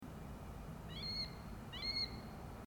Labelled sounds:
Little Grebe (Tachybaptus ruficollis)
- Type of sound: nocturnal flight call
- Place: Berlin, Berlin, Germany
- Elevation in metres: 40
- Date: 2019-07-22 00:03